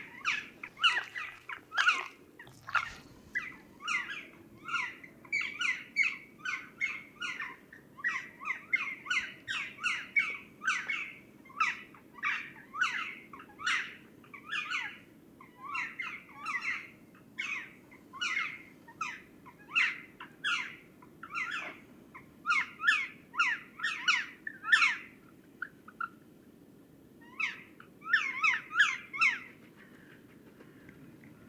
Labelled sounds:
Black Woodpecker (Dryocopus martius)